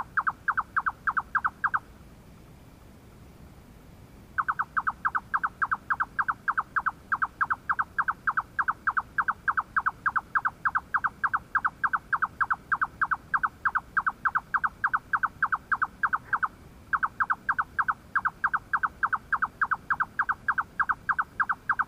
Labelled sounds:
Red-necked Nightjar (Caprimulgus ruficollis)